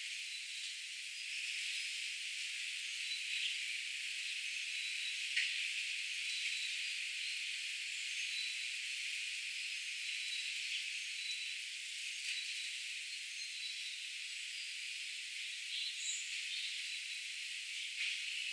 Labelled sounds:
Common Blackbird (Turdus merula)
- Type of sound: call